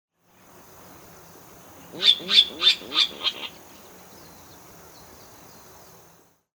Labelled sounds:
Virginia Rail (Rallus limicola)
- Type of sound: call
- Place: Otay Lakes, San Diego Co., California, United States
- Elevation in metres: 140
- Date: 2020-09-06 07:29